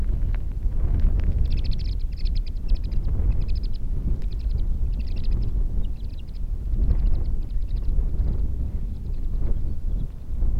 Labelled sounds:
Thick-billed Longspur (Rhynchophanes mccownii)
- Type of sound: call
- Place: Kevin Rim, Toole County, Montana, United States
- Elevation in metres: 1200
- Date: 2015-04-20 13:46